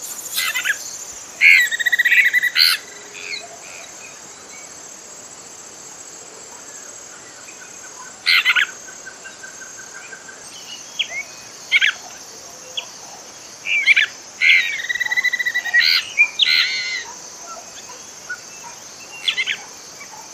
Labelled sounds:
Swainson's Flycatcher (Myiarchus swainsoni)
- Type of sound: song
- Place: Setor Samambaia, mata seca, perto da UFG-Agronomia, Goiânia-Goiás, Brazil
- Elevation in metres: 750
- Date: 2019-09-18 17:53